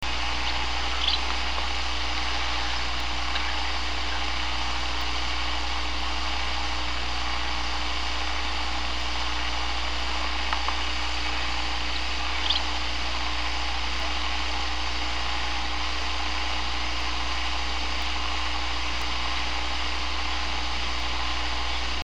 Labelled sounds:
Tawny-crowned Pygmy Tyrant (Euscarthmus meloryphus)
- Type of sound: call
- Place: Parque Nacional do Catimbau, Buíque, state of Pernambuco, Brazil
- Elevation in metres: 800
- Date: 2006-08-26 16:30